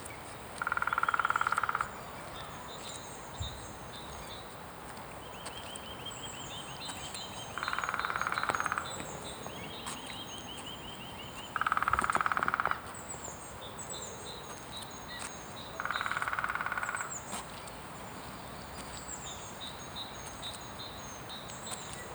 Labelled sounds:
Lesser Spotted Woodpecker (Dryobates minor)
- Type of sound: drumming